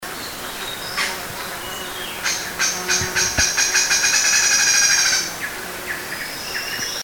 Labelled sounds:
Lineated Foliage-gleaner (Syndactyla subalaris)
- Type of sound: song
- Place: Reserva Natural Los Portales, Gachantivá, Boyacá, Colombia
- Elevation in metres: 2600
- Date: 2018-01-13 06:21